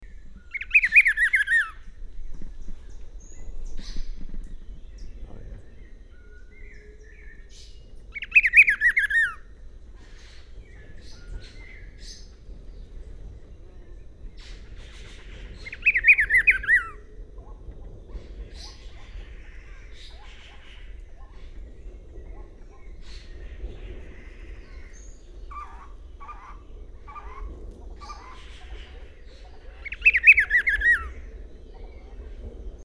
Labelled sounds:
Rufous-browed Peppershrike (Cyclarhis gujanensis)
- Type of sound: song
- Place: Eco Finca Luna del Puente, Santa Cruz de Yojoa, Departamento de Cortés, Honduras
- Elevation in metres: 650
- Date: 2019-07-04 07:50